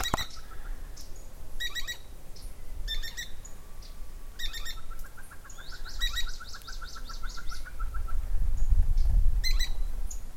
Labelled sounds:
Blackish-headed Spinetail (Synallaxis tithys)
- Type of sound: call
- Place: Loja: Reserva Jorupe ca. 4 km E Macará, Ecuador
- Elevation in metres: 600
- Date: 2015-09-13 10:00
- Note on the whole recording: unmodified recording, response to Pacific Pygmy-Owl playback, sunny hot